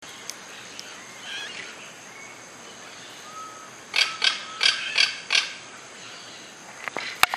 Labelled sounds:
Crested Caracara (Caracara plancus)
- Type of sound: song
- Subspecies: plancus
- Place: Rio Claro region, Poconé, Mato Grosso, Brazil
- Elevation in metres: 120
- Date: 2017-10-16 05:32